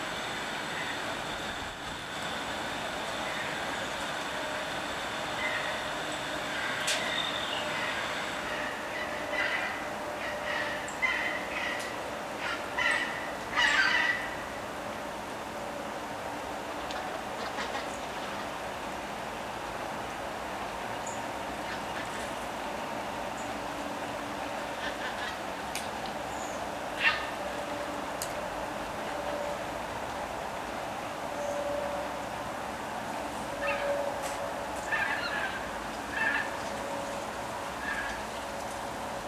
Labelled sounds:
Pink-footed Goose (Anser brachyrhynchus)
- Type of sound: nocturnal flight call
- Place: Dunkerque, Nord, Hauts-de-France, France
- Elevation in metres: 10
- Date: 2020-10-14 01:13